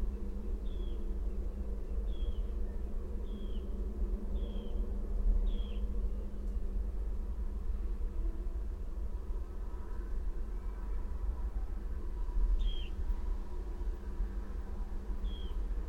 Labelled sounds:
Dunlin (Calidris alpina)
- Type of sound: nocturnal flight call